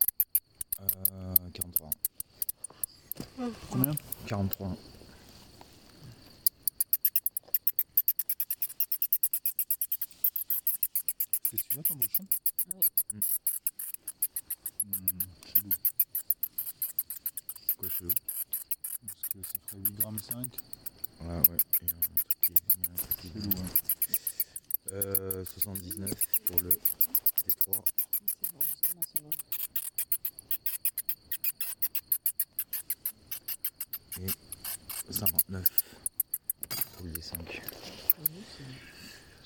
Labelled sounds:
Leisler's Noctule (Nyctalus leisleri)
- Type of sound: distress call